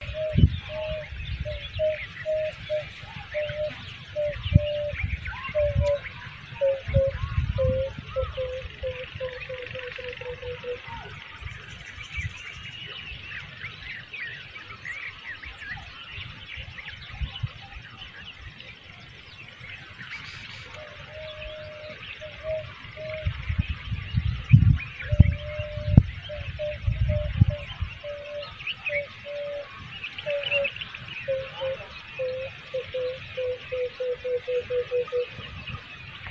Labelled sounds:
Emerald-spotted Wood Dove (Turtur chalcospilos)
- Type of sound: call
- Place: Mandegee farm, oloitoktok, Kenya
- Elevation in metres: 1500
- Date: 2021-03-12 16:46
- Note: heard in bushes near the road